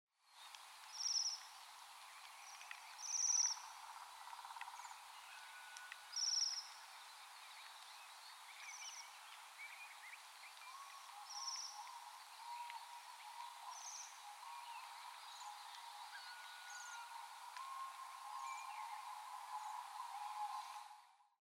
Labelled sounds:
Bohemian Waxwing (Bombycilla garrulus)
- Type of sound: call, flight call
- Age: adult
- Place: Gmina Augustów (near Augustów), Augustów County, Podlaskie Voivodeship, Poland
- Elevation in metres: 120
- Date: 2023-12-15 6:00